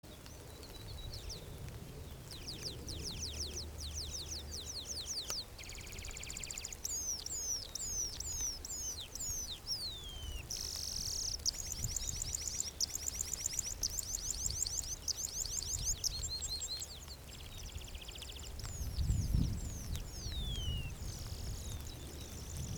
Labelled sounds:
Red-throated Pipit (Anthus cervinus)
- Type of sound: call, song
- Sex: male
- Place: Sursky District, Ulyanovskaya oblast', Russian Federation
- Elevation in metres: 110
- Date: 2019-05-22 06:00